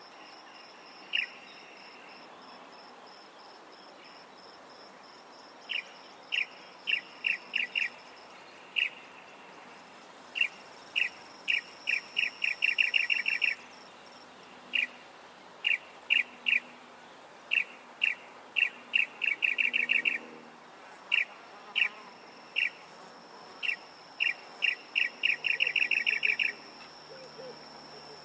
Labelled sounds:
Little Rush Warbler (Bradypterus baboecala)
- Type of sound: call
- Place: Grahamstown, Western District, Eastern Cape, South Africa
- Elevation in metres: 440
- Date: 2017-12-30 09:30
- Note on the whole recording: Bird heard calling from a thick clump of reeds along the riverbank in the early morning in summer